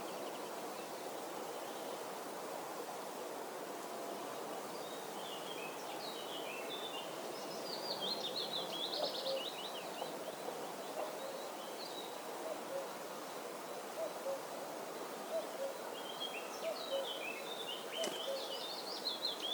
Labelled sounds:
Eurasian Blackcap (Sylvia atricapilla)